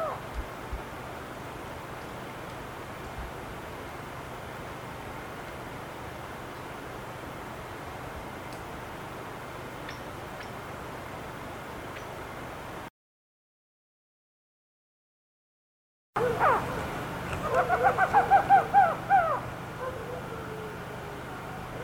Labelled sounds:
Koepcke's Screech Owl (Megascops koepckeae)
- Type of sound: song